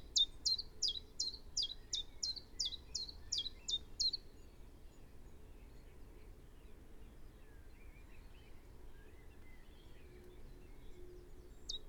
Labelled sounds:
Common Chiffchaff (Phylloscopus collybita)
- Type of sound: song